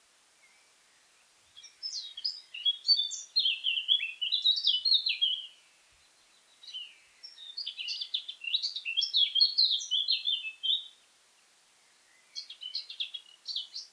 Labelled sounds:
Eurasian Blackcap (Sylvia atricapilla)
- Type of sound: song